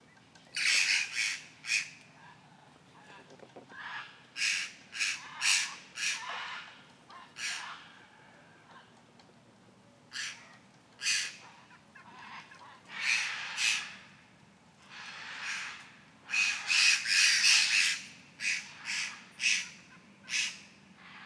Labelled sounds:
White-throated Magpie-Jay (Calocitta formosa)
- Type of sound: alarm call
- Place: Cerro Lodge, Provincia de Puntarenas, Costa Rica
- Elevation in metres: 60
- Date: 2018-03-09 17:30
- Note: alarm flock of 6 to perched crested caracara (Caracara cheriway)